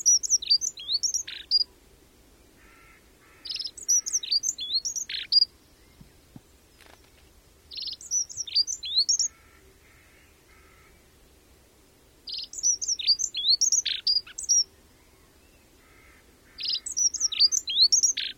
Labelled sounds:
Dunnock (Prunella modularis)
- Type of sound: song